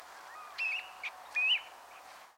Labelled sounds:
Common Ringed Plover (Charadrius hiaticula)
- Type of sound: call
- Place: Nesseby, Finnmark, Norway
- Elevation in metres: 0
- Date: 2019-08-28 08:00